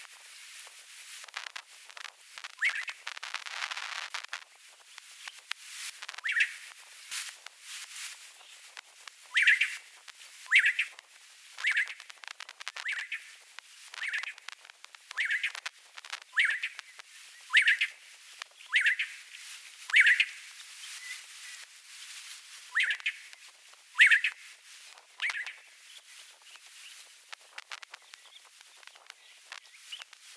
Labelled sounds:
Yellow-crowned Gonolek (Laniarius barbarus)
- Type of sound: call
- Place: Kakum NP (walkway), Ghana
- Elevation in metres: 220
- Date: 2018-04-24 15:00
- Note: Two Gonoleks together with one calling, five meters high in tree